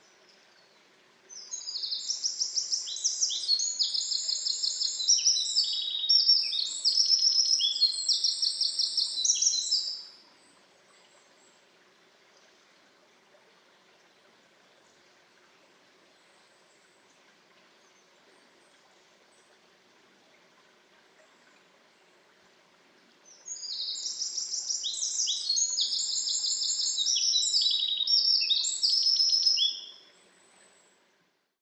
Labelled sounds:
Eurasian Wren (Troglodytes troglodytes)
- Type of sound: song